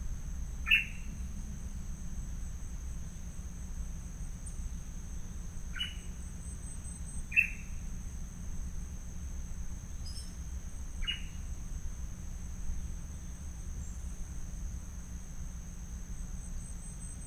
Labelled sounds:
Black-faced Antthrush (Formicarius analis)